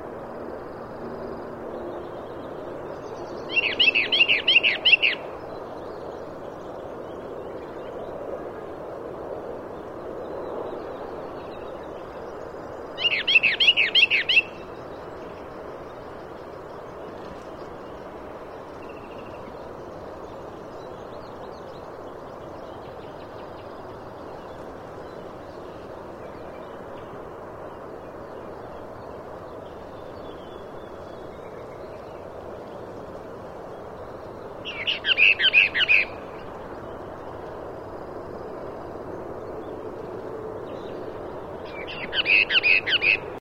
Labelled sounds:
Western Orphean Warbler (Curruca hortensis)
- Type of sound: song